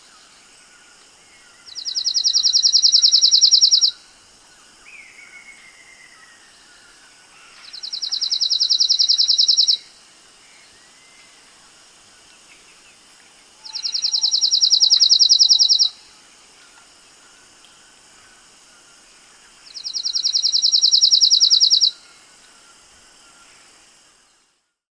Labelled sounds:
Tooth-billed Wren (Odontorchilus cinereus)
- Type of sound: song